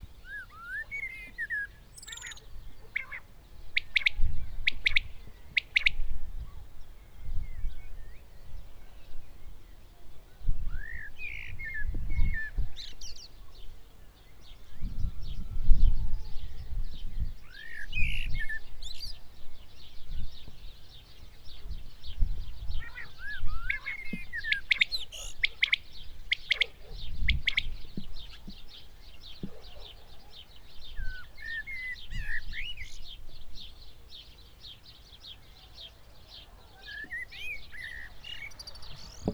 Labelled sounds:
Common Blackbird (Turdus merula)
- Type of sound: song
- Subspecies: azorensis
- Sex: male
- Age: adult
- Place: Canada da Boa Vista, Angra do Heroísmo, Azores, Portugal
- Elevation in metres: 170
- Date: 2023-06-17 19:59